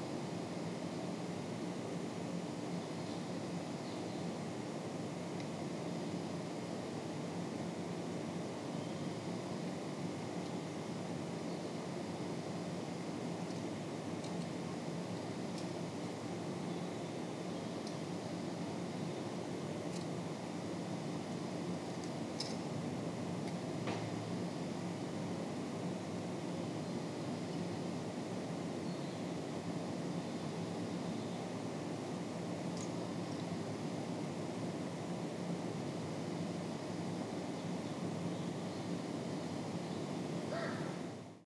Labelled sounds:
Black-crowned Night Heron (Nycticorax nycticorax)
- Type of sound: nocturnal flight call